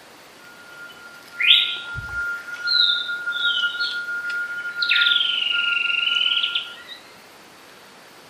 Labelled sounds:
Brazilian Tinamou (Crypturellus strigulosus)
- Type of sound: song
- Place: Araguaína, State of Tocantins Campus UFT, Brazil
- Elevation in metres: 260
- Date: 2019-07-18 6:36